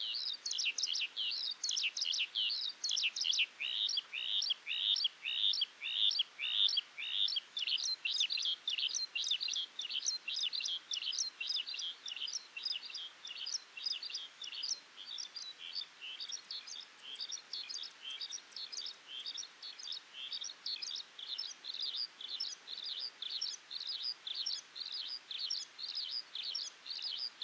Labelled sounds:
Oriental Skylark (Alauda gulgula)
- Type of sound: song